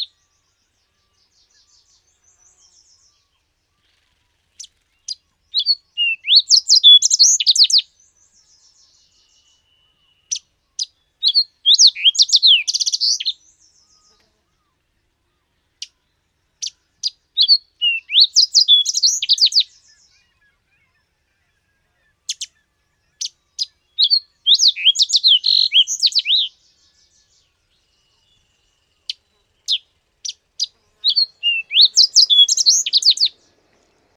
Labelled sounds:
Sooty Fox Sparrow (Passerella unalaschcensis)
- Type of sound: song